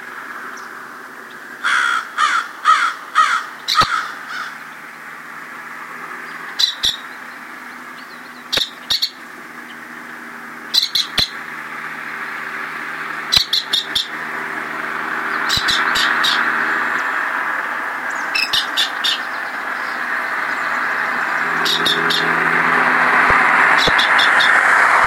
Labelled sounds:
Virginia Rail (Rallus limicola)
- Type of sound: call